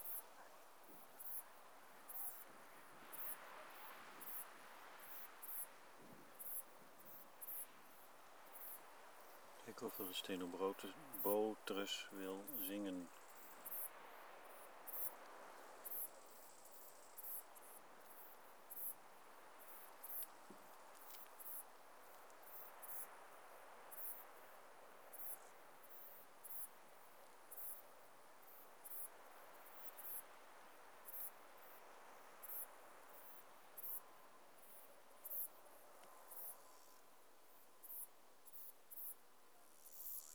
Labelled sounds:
Ephippiger diurnus
- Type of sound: calling song